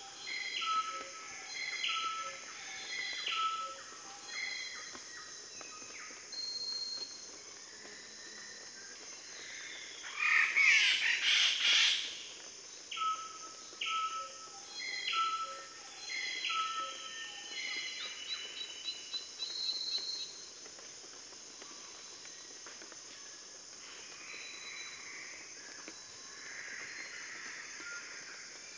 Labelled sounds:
Standardwing (Semioptera wallacii)
- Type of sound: song